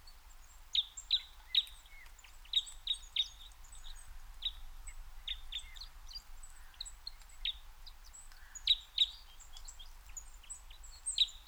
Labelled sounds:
Red Crossbill (Loxia curvirostra)